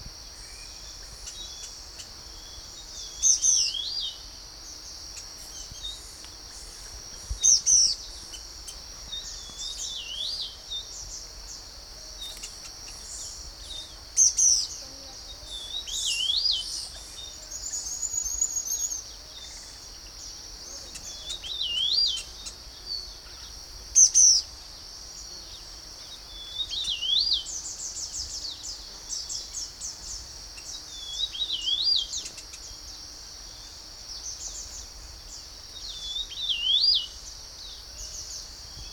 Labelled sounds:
Yellow-breasted Warbler (Phylloscopus montis)
- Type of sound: call